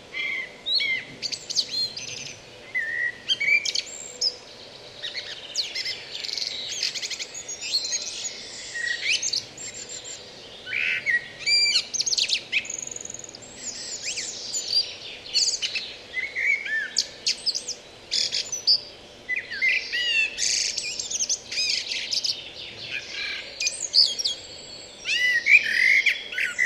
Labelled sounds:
Common Blackbird (Turdus merula)